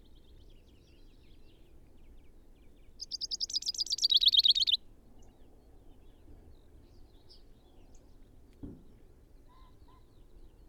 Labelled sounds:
Common Chaffinch (Fringilla coelebs)